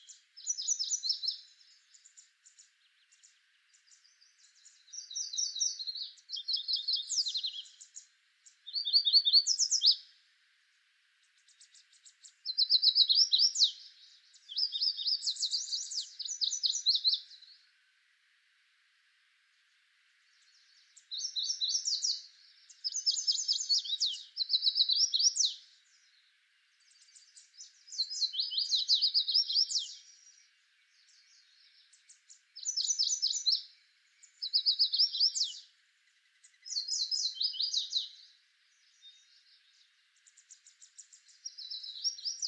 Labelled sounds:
American Yellow Warbler (Setophaga aestiva)